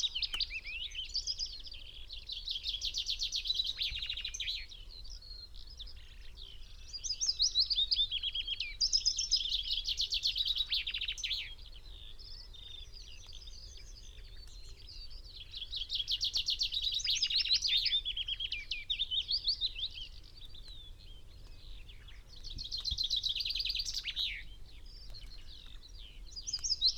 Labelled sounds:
Willow Warbler (Phylloscopus trochilus)
- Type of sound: song